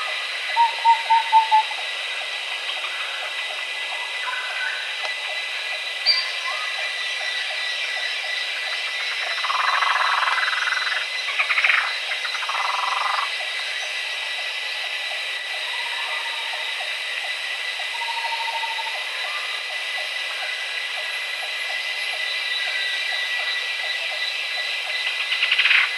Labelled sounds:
Chestnut-winged Babbler (Cyanoderma erythropterum)